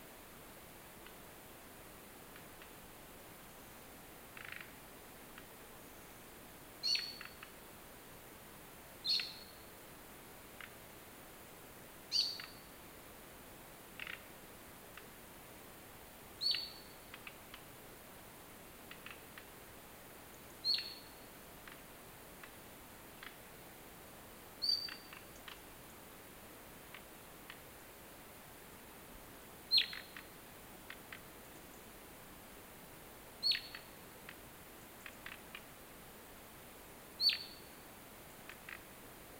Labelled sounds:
Thrush Nightingale (Luscinia luscinia)
- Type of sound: alarm call
- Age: adult
- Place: Dubrava, Brescki rajon, Brest Region, Belarus
- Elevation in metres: 160
- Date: 2021-08-04 05:36
- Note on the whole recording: Maybe this is Common Blackbird?